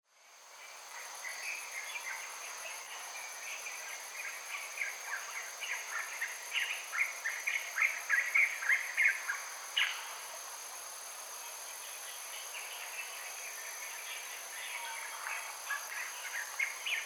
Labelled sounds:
Yellow-whiskered Greenbul (Eurillas latirostris)
- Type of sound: call, song
- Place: Ruhija, Bwindi Impenetrable Forest, Kisoro, Western Region, Uganda
- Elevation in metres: 2400
- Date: 2015-02-25 14:30